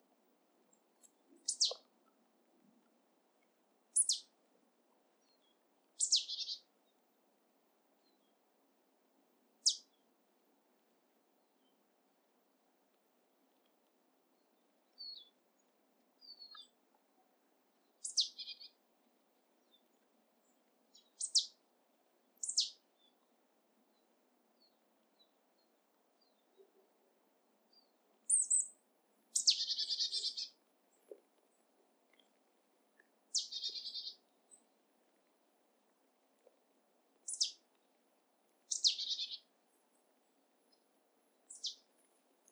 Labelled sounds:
Marsh Tit (Poecile palustris)
- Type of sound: call
- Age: adult
- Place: Dahme-Spreewald (near Heidesee), Brandenburg, Germany
- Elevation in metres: 40
- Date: 2020-01-13 14:31